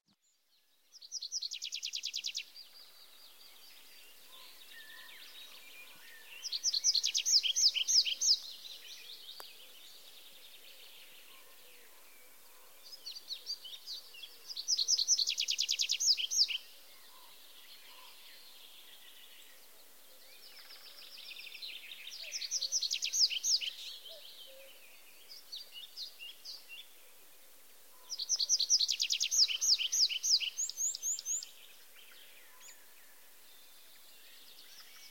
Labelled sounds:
Tree Pipit (Anthus trivialis)
- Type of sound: song
- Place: Höbringi / Höbring, Noarootsi Parish, Lääne maakond, Estonia
- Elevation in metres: 30
- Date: 2017-05-11 10:00
- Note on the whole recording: Unmodified recording. A top a 20ft pine tree